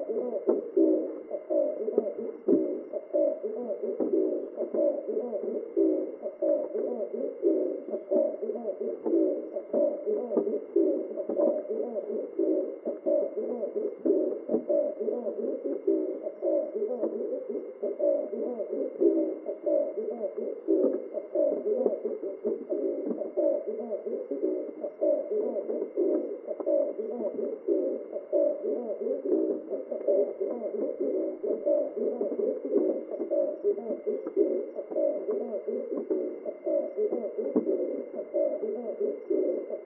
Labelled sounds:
Nkulengu Rail (Himantornis haematopus)
- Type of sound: song